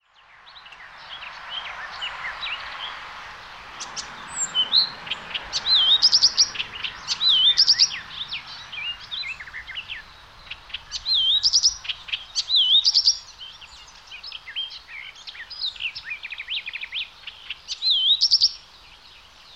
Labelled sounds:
Blyth's Reed Warbler (Acrocephalus dumetorum)
- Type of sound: song
- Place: Aldammen, Asker, Sweden
- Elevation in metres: 30
- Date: 2019-06-02 07:00